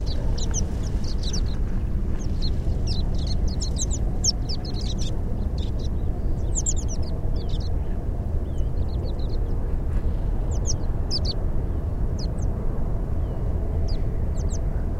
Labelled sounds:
Buff-bellied Pipit (Anthus rubescens)
- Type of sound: flight call
- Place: LA MISION, Ensenada, Baja California, Mexico
- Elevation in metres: 0
- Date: 2016-10-24 11:30